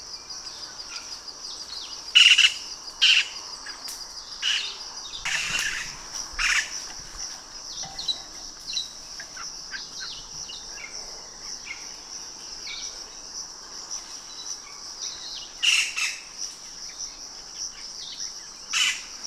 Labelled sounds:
Yucatan Jay (Cyanocorax yucatanicus)
- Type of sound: call
- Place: Chemuyil predio el venado Tulum, Quintana Roo, Mexico
- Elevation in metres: 10
- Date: 2018-06-29 07:30